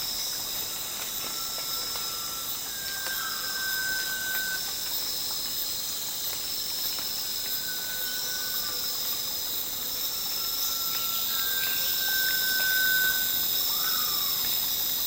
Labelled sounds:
Blue-banded Pitta (Erythropitta arquata)
- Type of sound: song
- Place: Sabah; Danum Valley Conservation Area, Malaysia
- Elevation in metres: 550
- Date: 2018-02-26 08:30